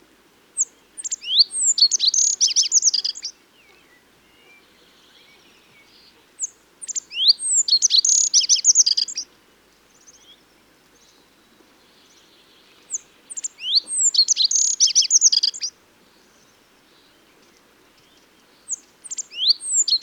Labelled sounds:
Rock Bunting (Emberiza cia)
- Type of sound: song